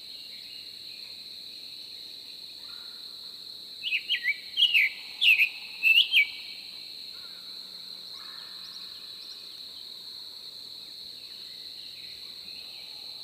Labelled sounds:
Summer Tanager (Piranga rubra)
- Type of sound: song